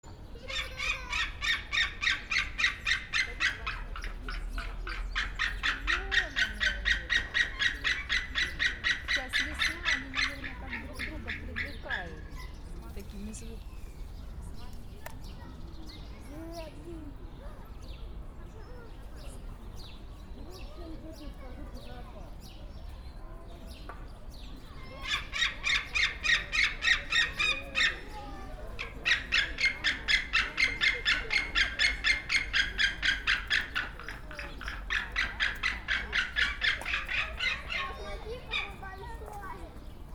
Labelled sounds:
White-tailed Eagle (Haliaeetus albicilla)
- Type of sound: song
- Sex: male
- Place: Moscow Zoo, Russian Federation
- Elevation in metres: 140
- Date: 2019-04-20 11:30
- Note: Aviary of the Moscow Zoo